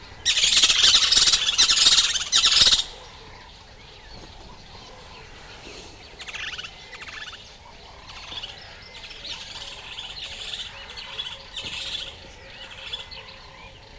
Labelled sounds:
Woodland Kingfisher (Halcyon senegalensis)
- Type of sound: call
- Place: Mahove Tent Camp, Gonarezhou National Park, Zimbabwe
- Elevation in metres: 170
- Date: 2022-03-31 07:00